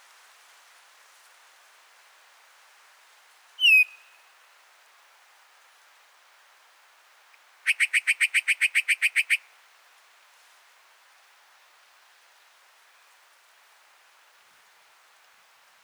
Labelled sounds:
Yellow-breasted Chat (Icteria virens)
- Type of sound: song